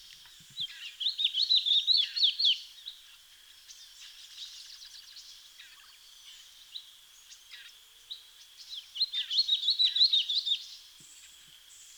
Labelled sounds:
Painted Whitestart (Myioborus pictus)
- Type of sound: song
- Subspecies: pictus
- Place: San Augustin Etla, camino al bosque, Mexico
- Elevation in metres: 1900
- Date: 2020-08-18 07:30